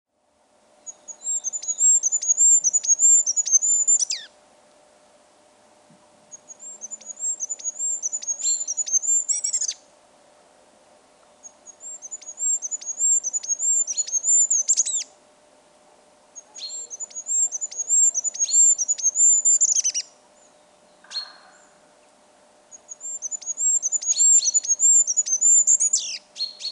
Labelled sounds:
Goldcrest (Regulus regulus)
- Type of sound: song
- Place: Uimila, Jaala, Finland
- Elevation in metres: 90
- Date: 1986-04-18